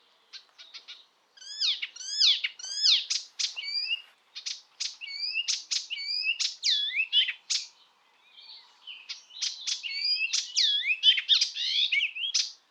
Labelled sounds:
Icterine Warbler (Hippolais icterina)
- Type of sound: song
- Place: Arrondissement de Dunkerque (near Looberghe), Nord, Hauts-de-France, France
- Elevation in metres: 0
- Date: 2021-07-10 21:00